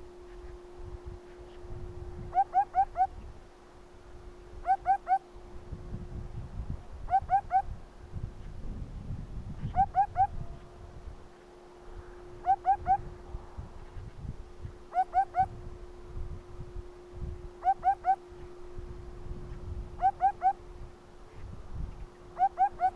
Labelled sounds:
Eurasian Hoopoe (Upupa epops)
- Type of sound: call